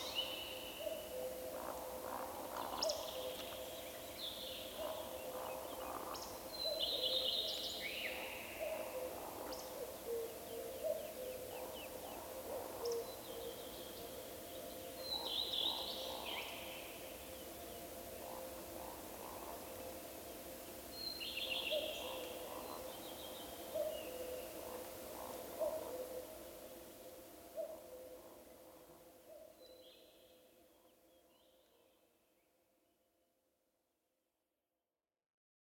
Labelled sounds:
Eurasian Woodcock (Scolopax rusticola)